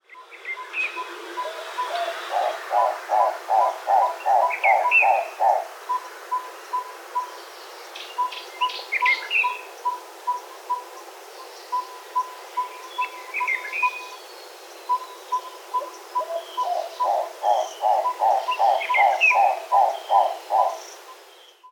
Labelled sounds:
Purple-crested Turaco (Gallirex porphyreolophus)
- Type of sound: call
- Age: adult
- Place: uMhlathuze Local Municipality (near Richards Bay), (South) Uthungulu DC, KwaZulu-Natal, South Africa
- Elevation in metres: 40
- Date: 2021-02-06 06:30
- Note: Calling from thick coastal bush on edge of town